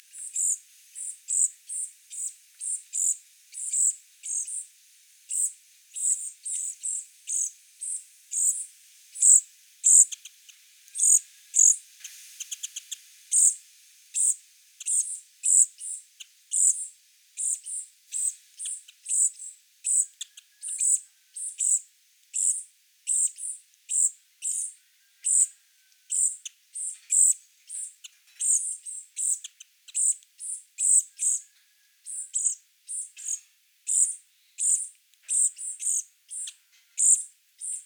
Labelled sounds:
Stripe-headed Sparrow (Peucaea ruficauda)
- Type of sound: begging call
- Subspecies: acuminata
- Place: Tres de Mayo, Emiliano Zapata, Morelos, Mexico
- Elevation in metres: 1500
- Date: 2020-11-07 07:00